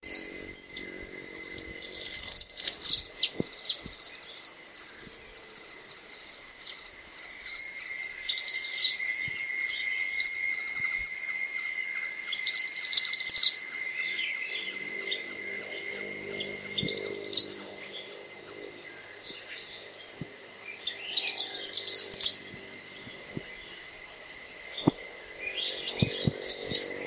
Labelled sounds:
Common Bush Tanager (Chlorospingus flavopectus)
- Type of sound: call
- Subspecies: regionalis
- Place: Wilson Botanical Garden, Las Cruces, Puntaneras, Costa Rica
- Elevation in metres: 1200
- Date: 2014-03-27 07:30